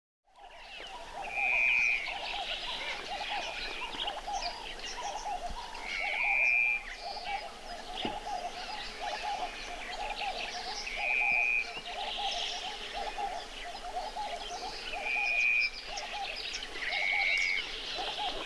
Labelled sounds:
Brubru (Nilaus afer)
- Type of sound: song
- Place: Niokolo-Koba National Park, Tambacounda, Tambacounda, Senegal
- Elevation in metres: 70
- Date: 2007-02-06 06:30